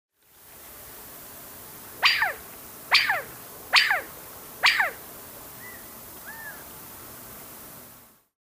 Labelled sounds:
California Quail (Callipepla californica)
- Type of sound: alarm call
- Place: Palm Canyon, Borrego Springs, San Diego County, California, United States
- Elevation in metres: 400
- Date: 2015-04-05 08:29
- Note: I presumed this is an alarm